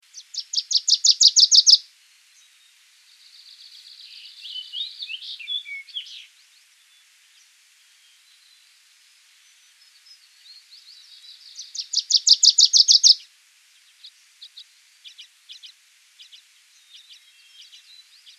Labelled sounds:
Wilson's Warbler (Cardellina pusilla)
- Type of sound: song
- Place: Upper Savage River, AK, United States
- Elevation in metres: 1000
- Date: 2011-06-30 06:04
- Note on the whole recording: Subalpine habitat with dense, 1 - 1.5 meter tall Salix and mossy/herbaceous floor. Less than 15 meters from the Savage River